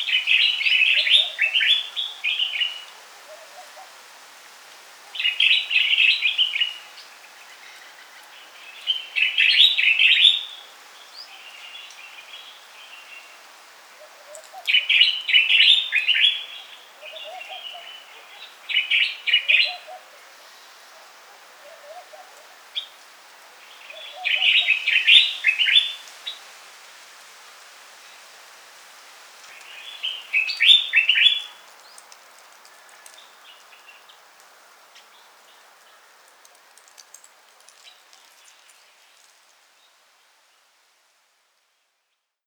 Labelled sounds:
Common Bulbul (Pycnonotus barbatus)
- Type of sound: song